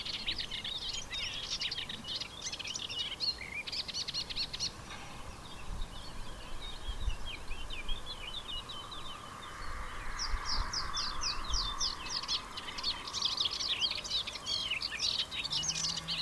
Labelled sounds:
Melodious Warbler (Hippolais polyglotta)
- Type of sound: song